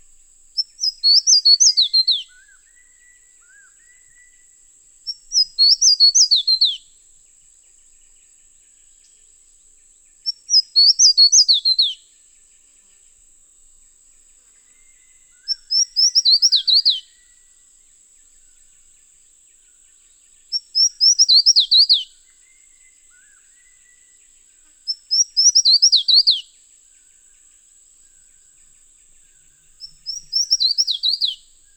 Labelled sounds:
Limestone Leaf Warbler (Phylloscopus calciatilis)
- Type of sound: song
- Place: Phong Nha-Ke Bang National Park, Quang Binh Province, Central Annam, Vietnam